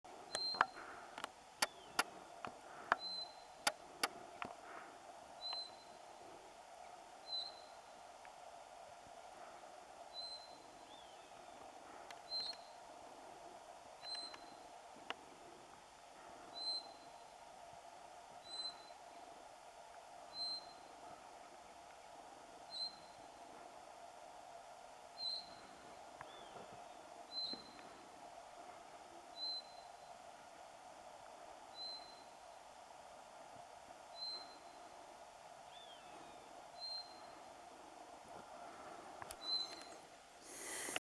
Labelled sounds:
Black-collared Jay (Cyanolyca armillata)
- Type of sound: call
- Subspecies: quindiuna
- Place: Murillo, Tolima, Colombia
- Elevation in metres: 2800
- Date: 2014-06-23 18:00